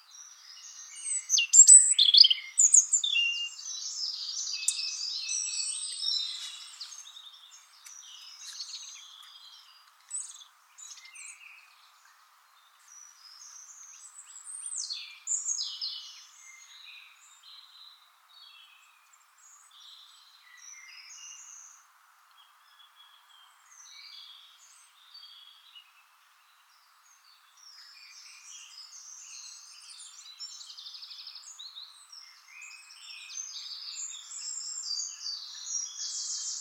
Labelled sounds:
European Robin (Erithacus rubecula)